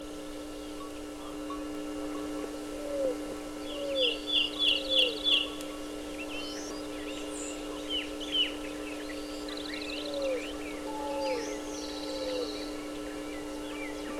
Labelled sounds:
Greater Roadrunner (Geococcyx californianus)
- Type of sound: song
- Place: Santa Rosa area, Nuevo Leon, Mexico
- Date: 2000-06-01 14:00
- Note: ID certainty 100%. (Archiv. tape 102 side A track 22 seq. A)